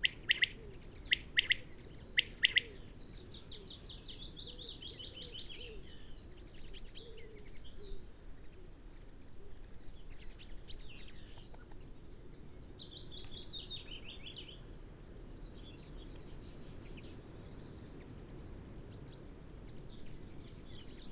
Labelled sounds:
Common Quail (Coturnix coturnix)
- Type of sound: call